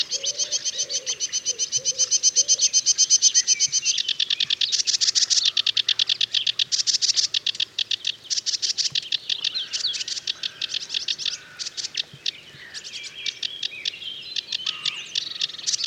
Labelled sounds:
Sedge Warbler (Acrocephalus schoenobaenus)
- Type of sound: song
- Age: adult
- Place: Hörningsholm, Sundsvall, Västernorrlands län, Sweden
- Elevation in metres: 0
- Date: 2021-06-19 07:30
- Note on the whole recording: slight high-pass filter